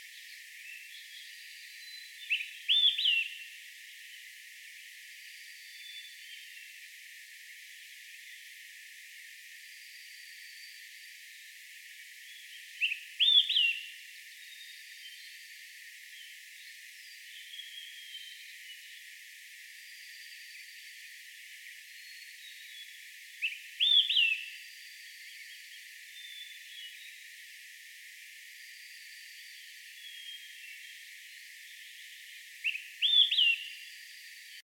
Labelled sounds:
Olive-sided Flycatcher (Contopus cooperi)
- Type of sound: song